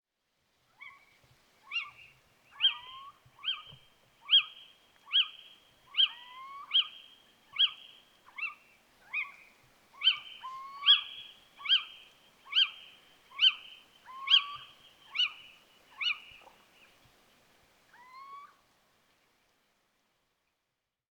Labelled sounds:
Little Owl (Athene noctua)
- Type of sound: call, song
- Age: adult
- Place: Chassey, Côte-d'Or, Bourgogne-Franche-Comté, France
- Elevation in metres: 311
- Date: 2021-01-29 18:34